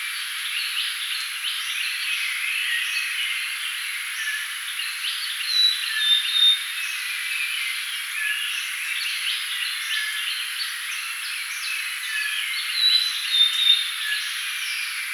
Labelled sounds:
Swynnerton's Robin (Swynnertonia swynnertoni)
- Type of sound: song